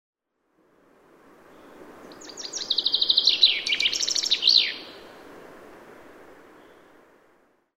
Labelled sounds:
Common Chaffinch (Fringilla coelebs)
- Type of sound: song
- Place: Germany Vereiner Alm, Mittenwald, Garmisch-Partenkirchen, Upper Bavaria, Bavaria, Germany
- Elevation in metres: 1400
- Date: 2013-05-04 12:30